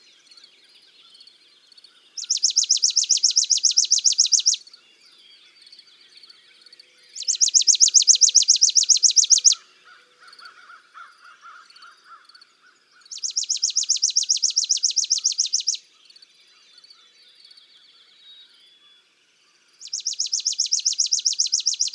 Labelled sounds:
Chipping Sparrow (Spizella passerina)
- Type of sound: song